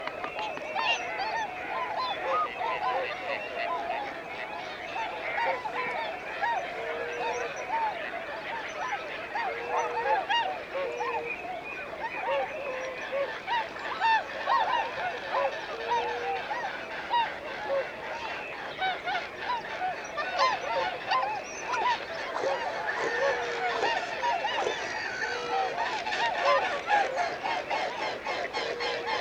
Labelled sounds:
Tundra Swan (Cygnus columbianus)
- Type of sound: call, flight call, song
- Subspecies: bewickii
- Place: Arrondissement de Bar-sur-Aube (near Radonvilliers), Aube, Grand Est, France
- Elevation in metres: 140
- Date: 2022-01-01 08:00